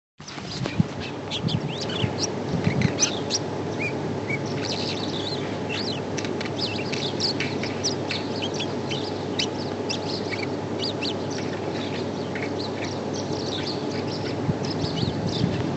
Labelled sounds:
Hooded Wheatear (Oenanthe monacha)
- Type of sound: song
- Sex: male
- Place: Al Ain, Eastern Region, Abu Dhabi, United Arab Emirates
- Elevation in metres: 1100
- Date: 2015-01-28 08:30